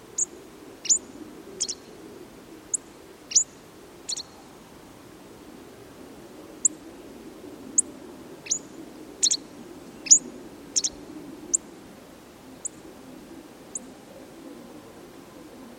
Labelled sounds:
Botteri's Sparrow (Peucaea botterii)
- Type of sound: call